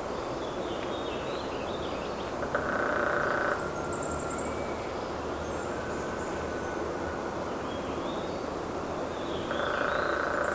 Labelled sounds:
Bronze-winged Woodpecker (Colaptes aeruginosus)
- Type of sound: call